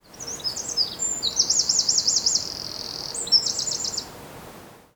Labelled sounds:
Eurasian Wren (Troglodytes troglodytes)
- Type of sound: song
- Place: Ribeira da Assêca - Ponte São Domingos, Tavira, Faro, Portugal
- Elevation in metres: 10
- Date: 2021-03-22 17:43